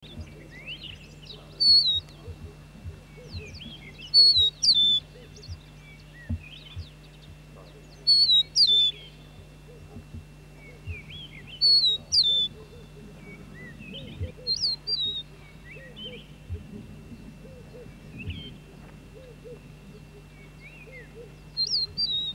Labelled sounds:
Rufous-naped Lark (Mirafra africana)
- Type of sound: song
- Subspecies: transvaalensis
- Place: Ezemvelo NR Gauteng, South Africa
- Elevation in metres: 1300
- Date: 2004-09-29 07:30
- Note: Singing from telegraph pole